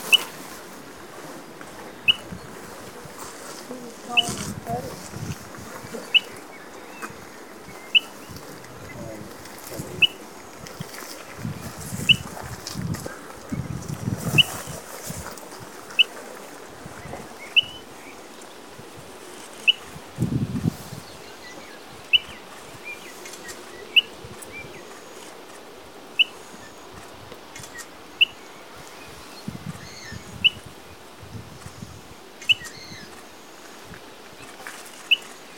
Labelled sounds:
New Zealand Fernbird (Poodytes punctatus)
- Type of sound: call
- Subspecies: vealeae
- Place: Taupo, Taupo District, Waikato, New Zealand
- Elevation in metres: 420
- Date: 2018-11-26 15:30